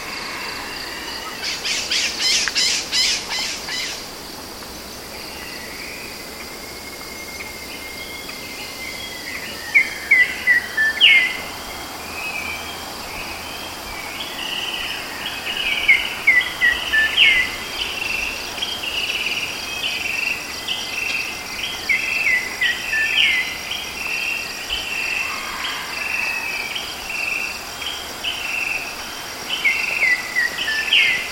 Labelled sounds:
Philippine Bulbul (Hypsipetes philippinus)
- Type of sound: call, song
- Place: Subic Bay, Bataan, Central Luzon, Philippines
- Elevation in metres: 160
- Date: 2016-02-20 10:00